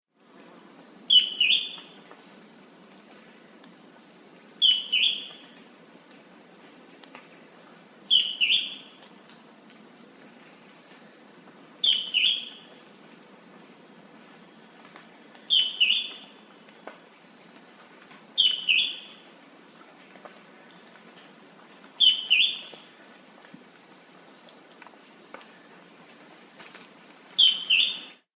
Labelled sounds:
Ferruginous Antbird (Drymophila ferruginea)
- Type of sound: song
- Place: Fazenda Angelim, Ubatuba, SP, Brazil
- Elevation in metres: 30
- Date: 2010-12-27 09:00